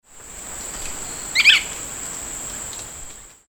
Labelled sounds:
Dusky-capped Flycatcher (Myiarchus tuberculifer)
- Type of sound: call?
- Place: Muyuna Lodge, Loreto, Peru
- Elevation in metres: 95
- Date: 2011-08-04 11:19